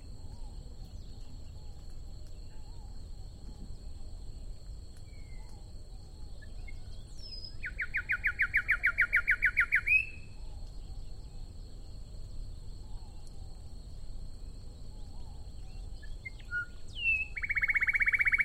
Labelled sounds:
Banded Wren (Thryophilus pleurostictus)
- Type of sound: song